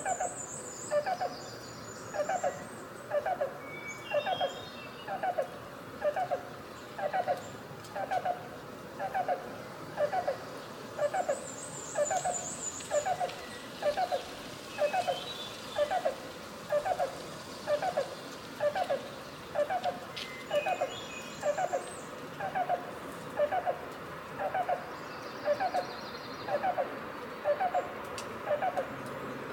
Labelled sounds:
Black-billed Cuckoo (Coccyzus erythropthalmus)
- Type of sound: call